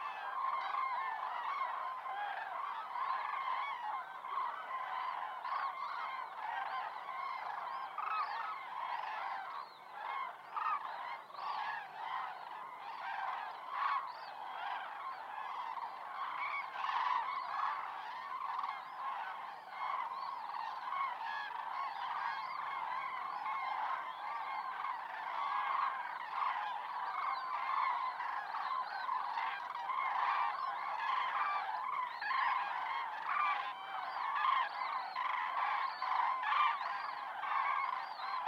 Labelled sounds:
Common Crane (Grus grus)